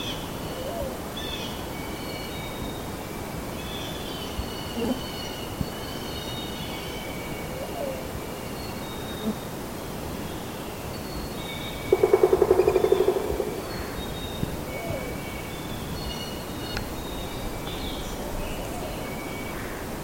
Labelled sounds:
Pileated Woodpecker (Dryocopus pileatus)
- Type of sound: drumming